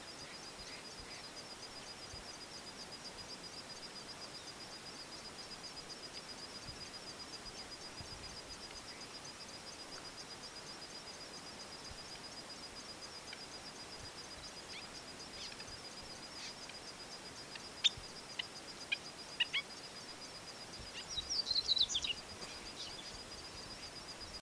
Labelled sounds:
Warbling Doradito (Pseudocolopteryx flaviventris)
- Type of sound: song